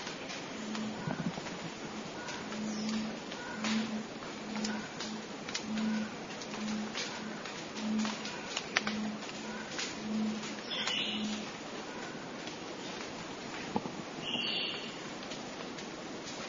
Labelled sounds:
Red-ruffed Fruitcrow (Pyroderus scutatus)
- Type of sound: song